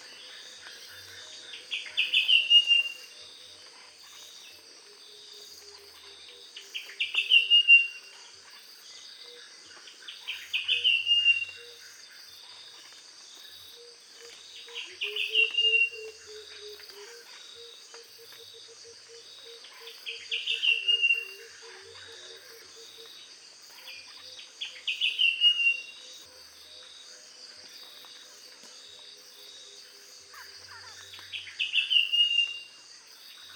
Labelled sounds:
Puvel's Illadopsis (Illadopsis puveli)
- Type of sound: song